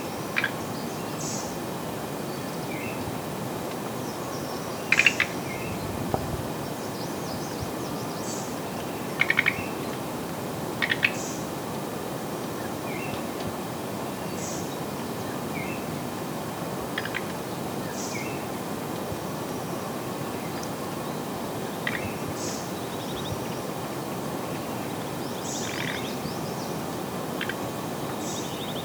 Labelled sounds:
White-browed Bush Robin (Tarsiger indicus)